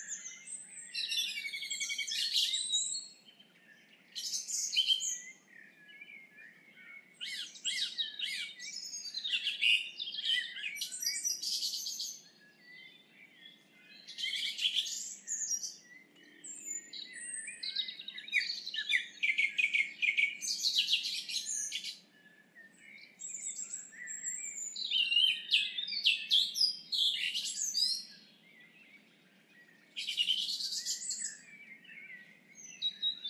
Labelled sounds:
Song Thrush (Turdus philomelos)
- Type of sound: song